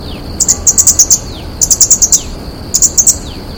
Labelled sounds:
Scarlet-backed Flowerpecker (Dicaeum cruentatum)
- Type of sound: song
- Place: Hong Kong, China
- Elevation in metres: 200
- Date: 2020-10-31 08:00